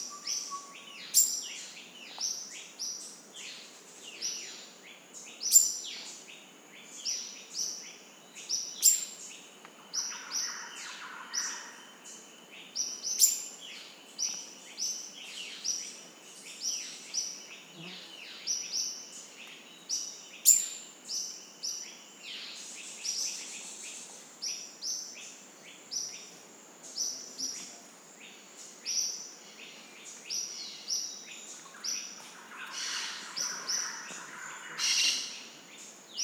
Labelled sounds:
Yellow-olive Flatbill (Tolmomyias sulphurescens)
- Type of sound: song